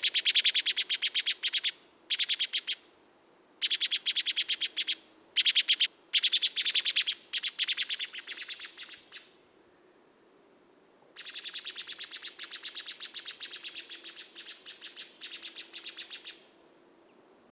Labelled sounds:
Song Thrush (Turdus philomelos)
- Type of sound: alarm call